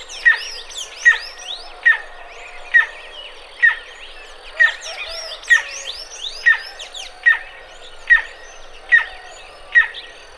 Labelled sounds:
Scarlet-throated Tanager (Compsothraupis loricata)
- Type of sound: chamado